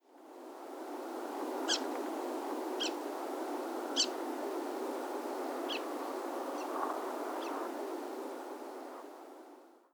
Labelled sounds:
Canyon Towhee (Melozone fusca)
- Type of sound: call
- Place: Embudo Trail, Albuquerque, Bernalillo County, New Mexico, United States
- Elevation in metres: 1900
- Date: 2019-08-26 10:34
- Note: (Recorded with Marantz PMD 661, Sennheiser ME62, 24 inch Roché parabola)